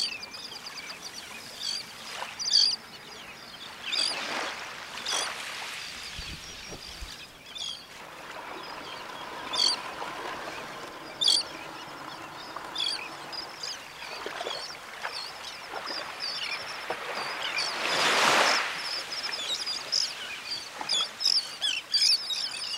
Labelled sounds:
Lesser Crested Tern (Thalasseus bengalensis)